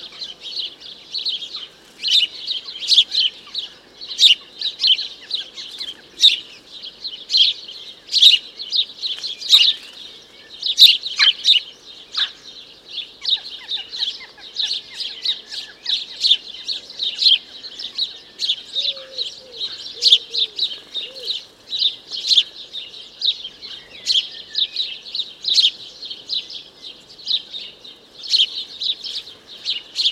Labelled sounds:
House Sparrow (Passer domesticus)